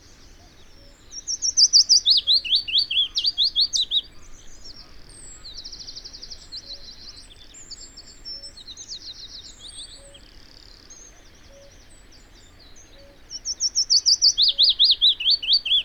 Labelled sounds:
Willow Warbler (Phylloscopus trochilus)
- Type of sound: song